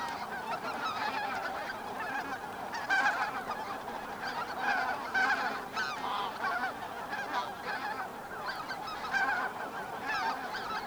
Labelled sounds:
Greater White-fronted Goose (Anser albifrons)
- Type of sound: call
- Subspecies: albifrons
- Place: Pátka, Székesfehérvár District, Fejér, Hungary
- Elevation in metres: 120
- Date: 2011-11-12 12:30
- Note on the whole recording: Not modified. On a reservoir, the geese were swimming on the water